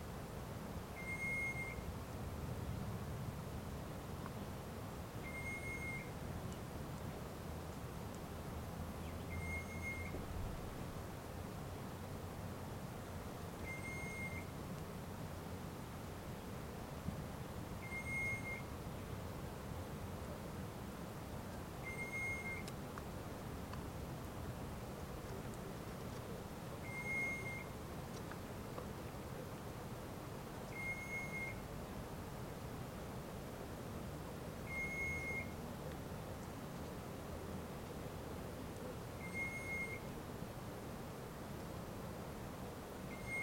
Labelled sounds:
Bicolored Antpitta (Grallaria rufocinerea)